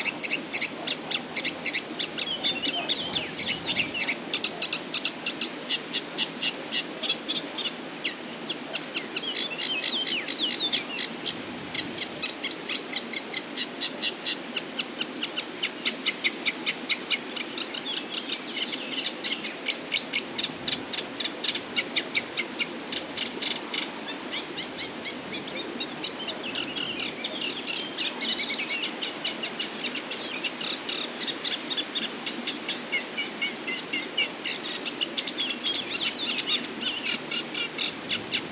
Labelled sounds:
Eurasian Reed Warbler (Acrocephalus scirpaceus)
- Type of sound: song